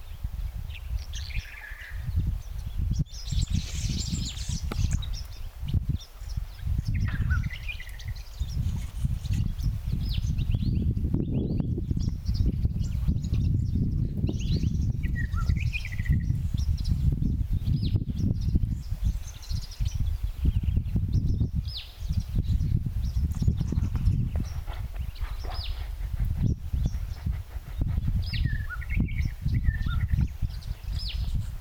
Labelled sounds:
Lesser Swamp Warbler (Acrocephalus gracilirostris)
- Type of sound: call